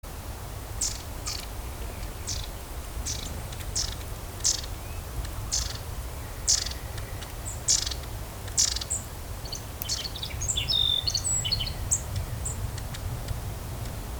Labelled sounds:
Long-tailed Tit (Aegithalos caudatus)
- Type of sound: call
- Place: Mikhaylovskiy rayon, Primorskiy kray, Russian Federation
- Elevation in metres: 260
- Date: 2015-04-29 10:00